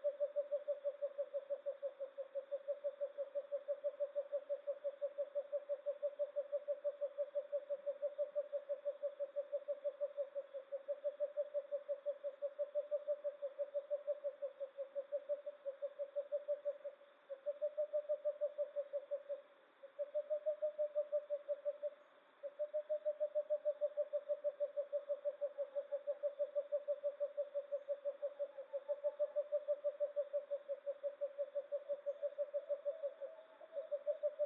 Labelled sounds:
Whiskered Screech Owl (Megascops trichopsis)
- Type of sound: song